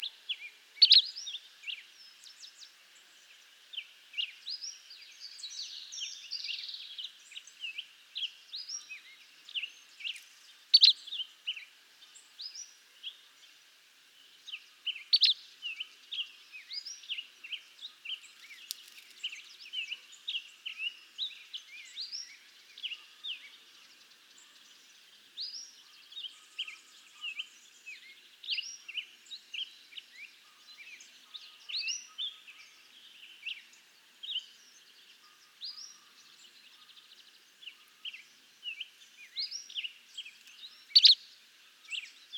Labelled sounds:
Buff-breasted Flycatcher (Empidonax fulvifrons)
- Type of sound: call
- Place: MX Distrito federal la Loma baja, Mexico
- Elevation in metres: 2400
- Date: 2021-03-22 08:00